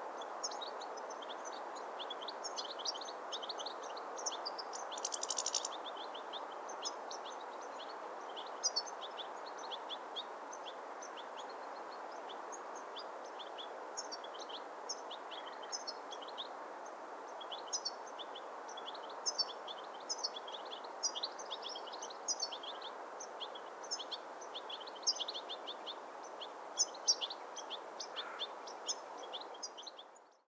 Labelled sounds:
European Goldfinch (Carduelis carduelis)
- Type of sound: call